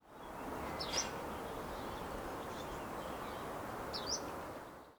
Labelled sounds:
Hume's Leaf Warbler (Phylloscopus humei)
- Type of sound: call
- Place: Cordes-sur-Ciel, Tarn, Occitanie, France
- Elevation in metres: 220
- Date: 2017-02-18 10:30